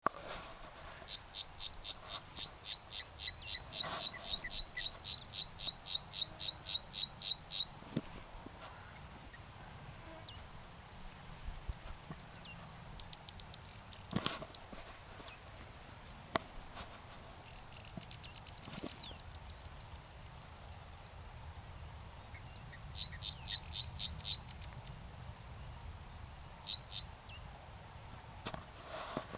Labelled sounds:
Black-chested Prinia (Prinia flavicans)
- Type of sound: call
- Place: Veld at Florisbad, Soutpan, Free State, South Africa
- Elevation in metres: 1300
- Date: 2019-05-15 10:00